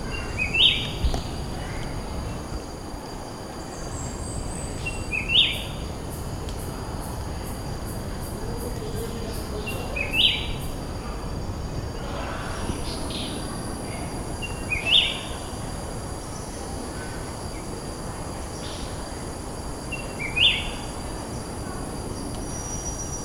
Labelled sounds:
Black-crested Bulbul (Rubigula flaviventris)
- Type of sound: call